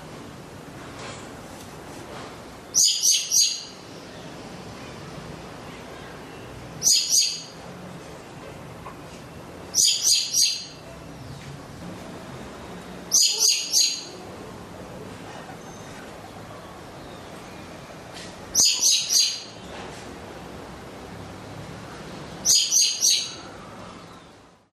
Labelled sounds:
Chiguanco Thrush (Turdus chiguanco)
- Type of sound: alarm call